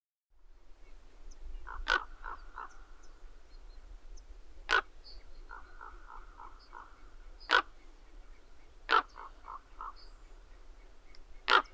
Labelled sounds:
Northern Raven (Corvus corax)
- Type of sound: call, flight call
- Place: Gmina Dzierzgowo, nidzicki, warmińsko-mazurskie, Poland
- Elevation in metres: 130
- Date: 2019-10-20 08:00
- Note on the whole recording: Birds near the carrion of the wild boar